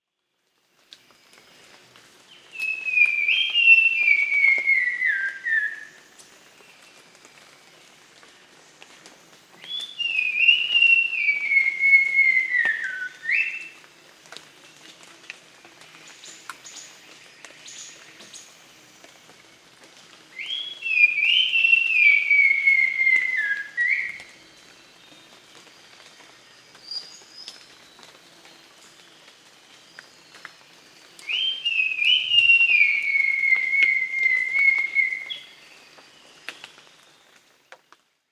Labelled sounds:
Rufous-crowned Babbler (Malacopteron magnum)
- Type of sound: song
- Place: near Nepenthes Camp, Maliau Basin, Sabah, Malaysia
- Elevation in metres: 1000
- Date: 2015-07-27 08:00